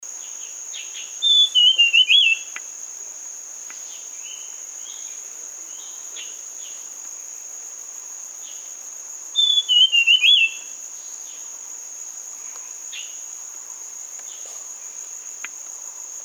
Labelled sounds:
Dusky Fulvetta (Schoeniparus brunneus)
- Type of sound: song
- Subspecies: brunneus
- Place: nr Huben, Douliu City, Yunlin County (approx site), Taiwan
- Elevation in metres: 180
- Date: 2014-05-01 15:00